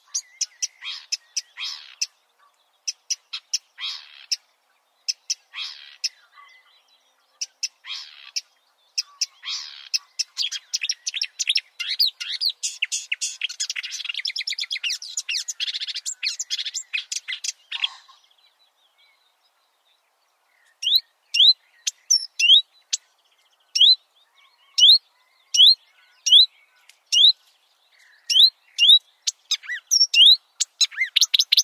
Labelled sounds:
Marsh Warbler (Acrocephalus palustris)
- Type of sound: song